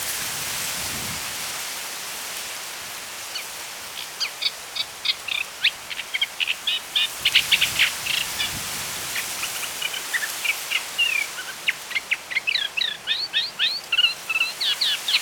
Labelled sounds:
Eurasian Reed Warbler (Acrocephalus scirpaceus)
- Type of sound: song
- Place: Arrondissement de Quimper (near Tréogat), Finistere, Brittany, France
- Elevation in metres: 0
- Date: 2022-07-16 10:30
- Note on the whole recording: Reed bed in marshes